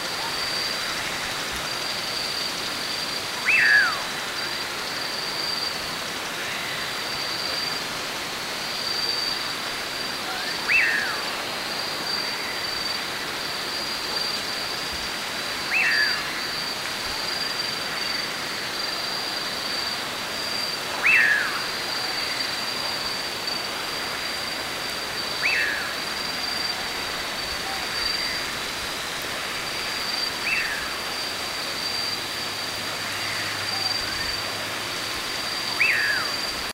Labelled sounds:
Pauraque (Nyctidromus albicollis)
- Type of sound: song